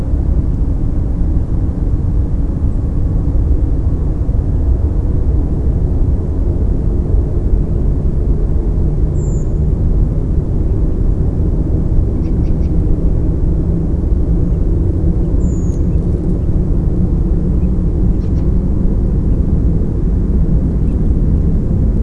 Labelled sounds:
Common Ringed Plover (Charadrius hiaticula)
- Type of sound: nocturnal flight call
- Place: Cimetière du Père Lachaise, France
- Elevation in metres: 90
- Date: 2023-10-09 6:50
- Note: Hard to listen behind urban noise and thrushes. But 2 clear calls at 5"30 and 7"50